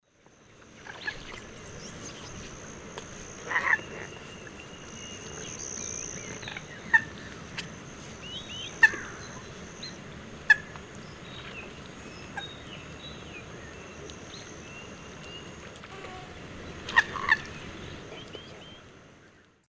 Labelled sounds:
Common Gallinule (Gallinula galeata)
- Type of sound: call
- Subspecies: pauxilla
- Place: Guayas: "Ecuasal", near Salinas, Santa Elena Peninsula, Ecuador
- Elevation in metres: 10
- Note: Moore et al. 2013: Bird Sounds of Ecuador DVD At dusk. Edited